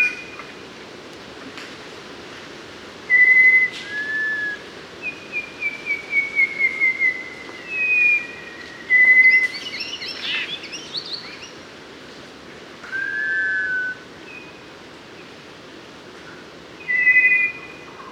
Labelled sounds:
Mangrove Robin (Peneothello pulverulenta)